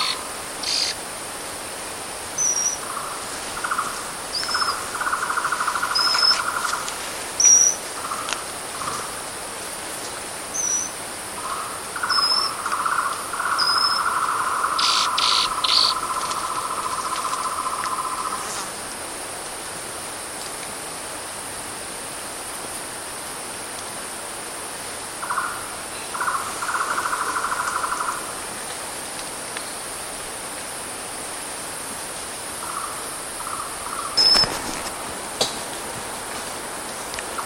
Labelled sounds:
Pygmy Cupwing (Pnoepyga pusilla)